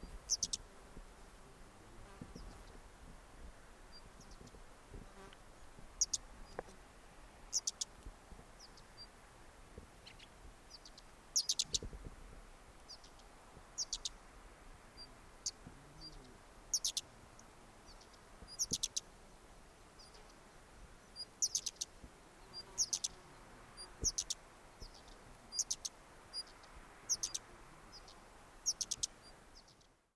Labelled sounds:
Güldenstädt's Redstart (Phoenicurus erythrogastrus)
- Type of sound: call